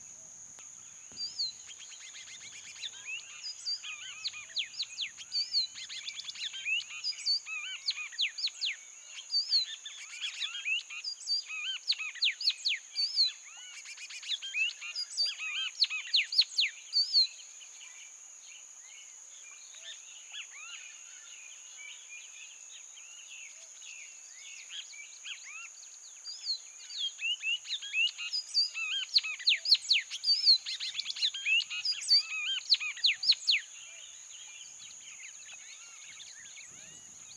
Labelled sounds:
Large-billed Seed Finch (Sporophila crassirostris)
- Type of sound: song
- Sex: male
- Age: adult
- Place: Beni Department, Bolivia
- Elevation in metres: 160
- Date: 2022-02-01 15:42
- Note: probably same bird as XC702278 and XC702281